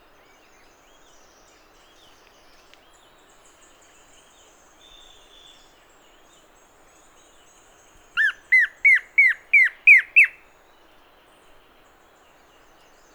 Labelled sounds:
Blackish Antbird (Cercomacroides nigrescens)
- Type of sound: song